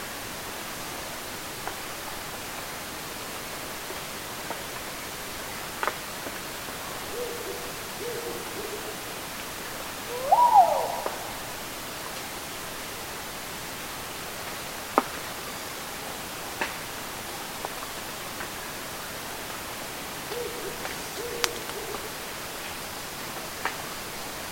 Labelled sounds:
African Wood Owl (Strix woodfordii)
- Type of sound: call